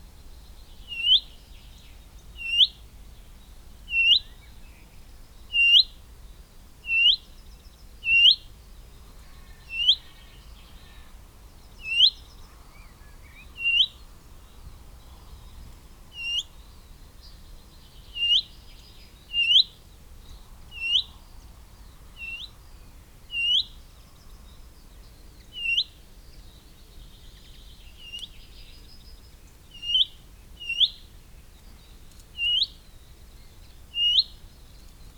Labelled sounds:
Willow Warbler (Phylloscopus trochilus)
- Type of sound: call